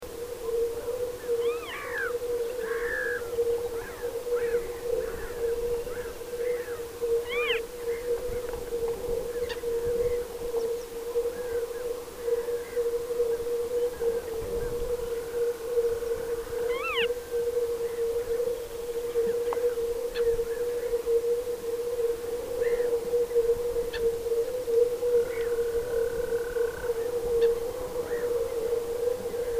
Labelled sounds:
Western Marsh Harrier (Circus aeruginosus)
- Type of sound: flight call, song
- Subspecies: aeruginosus
- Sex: male
- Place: Janowica village, Poland
- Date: 2012-04-06 12:00
- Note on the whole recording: song of a lonely male -in the 'butterfly' - like flight - in the straight direction high in the sky, over the territory